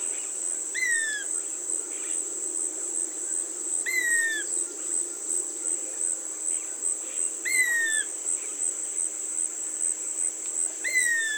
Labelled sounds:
Swainson's Flycatcher (Myiarchus swainsoni)
- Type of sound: crepuscular song